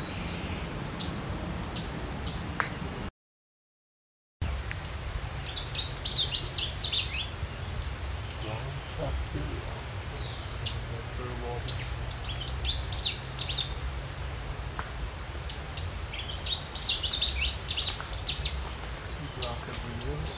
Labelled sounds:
Canada Warbler (Cardellina canadensis)